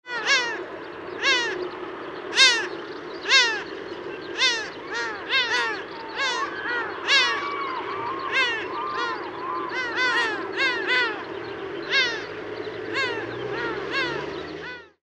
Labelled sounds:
Slaty-backed Gull (Larus schistisagus)